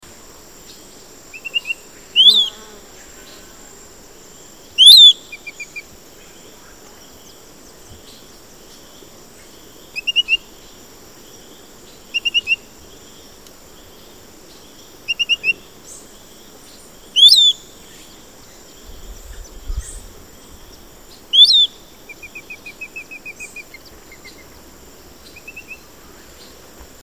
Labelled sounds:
Piratic Flycatcher (Legatus leucophaius)
- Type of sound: song
- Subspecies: leucophaius
- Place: Saül, French Guiana
- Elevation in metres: 230
- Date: 2006-01-02